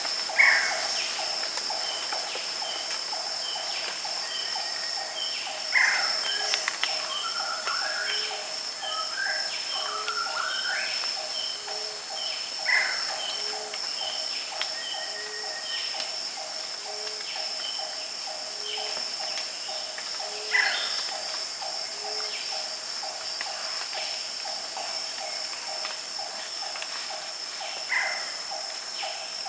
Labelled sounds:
Bornean Banded Pitta (Hydrornis schwaneri)
- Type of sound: call
- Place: Sabah; Danum Valley Conservation Area, Malaysia
- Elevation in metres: 550
- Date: 2018-02-24 09:00